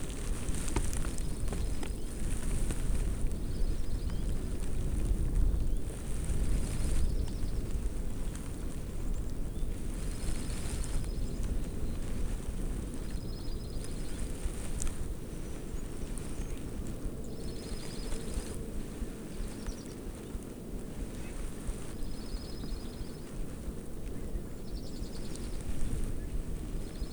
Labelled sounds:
Dark-eyed Junco (Junco hyemalis)
- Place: Marais Tylee (near Rosemère), Laurentides, Québec, Canada
- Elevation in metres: 20
- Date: 2023-03-27 09:30
- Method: in the hand